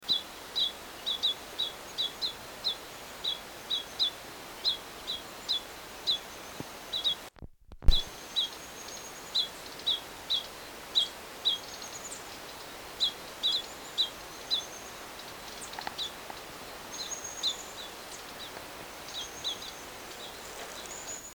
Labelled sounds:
Malagasy Green Sunbird (Cinnyris notatus)
- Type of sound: call
- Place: Ranomafana National Park, Madagascar
- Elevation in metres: 1100
- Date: 1993-10-23
- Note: Previously published on AVoCet as AV10345. Certainty: 100%. ID determined by: seen. GPS: Google Earth. Habitat: rather open area, rice paddies with scattered trees. could be song